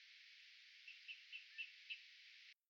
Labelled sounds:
Water Rail (Rallus aquaticus)
- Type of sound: nocturnal flight call
- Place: Dosolo (near Villastrada), Provincia di Mantova, Lombardia, Italy
- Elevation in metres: 20
- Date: 2020-04-14 01:31